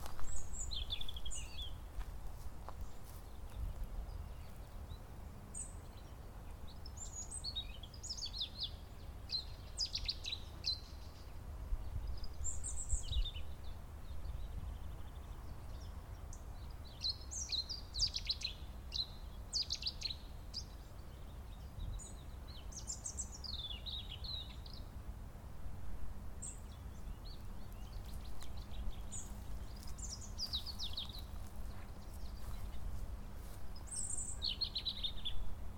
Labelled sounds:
European Robin (Erithacus rubecula)
- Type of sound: call, song
- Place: Alt Camp (near El Pla de Santa Maria), Tarragona, Catalunya, Spain
- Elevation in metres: 320
- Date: 2020-09-21 08:00
- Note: Cettia cetti at 0:09 (not seen)